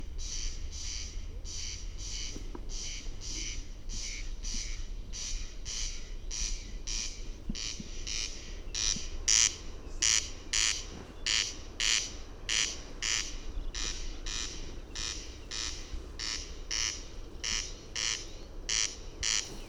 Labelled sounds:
Corn Crake (Crex crex)
- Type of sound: dawn song, song
- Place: Nedre Nordby, Norway
- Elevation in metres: 140
- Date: 2020-06-17 01:16